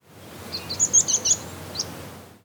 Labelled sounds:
Meadow Pipit (Anthus pratensis)
- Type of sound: flight call
- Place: Luz de Tavira, Tavira, Faro, Portugal
- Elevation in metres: 0
- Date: 2022-02-11 11:34